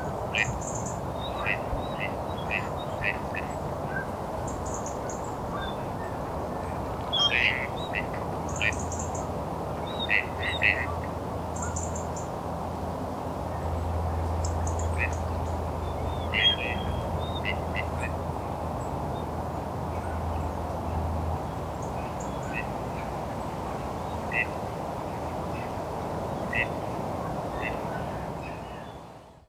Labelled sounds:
Gadwall (Mareca strepera)
- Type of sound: call